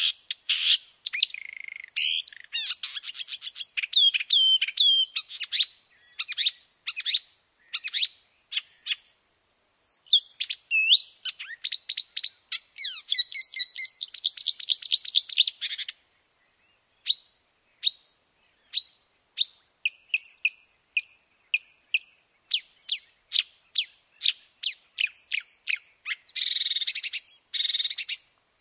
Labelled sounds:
Marsh Warbler (Acrocephalus palustris)